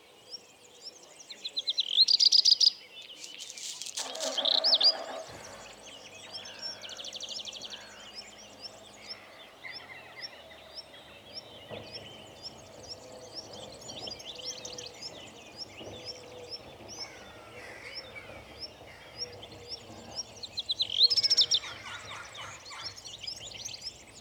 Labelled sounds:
Black Redstart (Phoenicurus ochruros)
- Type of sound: song